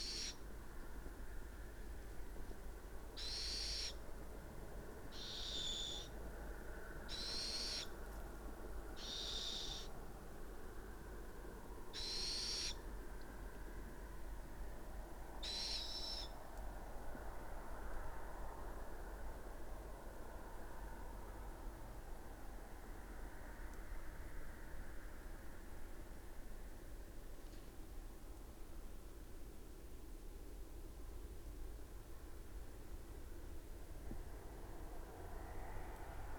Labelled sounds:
Little Owl (Athene noctua)
- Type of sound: call
- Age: juvenile
- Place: Ryedale District (near Helperthorpe), North Yorkshire, England, United Kingdom
- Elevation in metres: 70
- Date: 2017-07-20 23:38
- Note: Little owl call ... not filtered ... parabolic ... background noise ... two fledglings present ... dispersed the nesting area so they take some finding